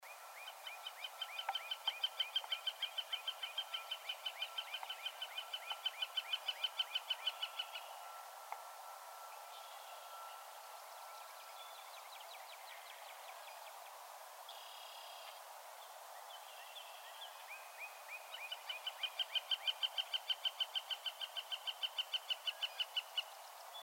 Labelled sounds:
Northern Flicker (Colaptes auratus)
- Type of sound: song
- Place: Stony Creek Metropark, Macomb County, Michigan, United States
- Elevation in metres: 260
- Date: 2016-03-22 09:00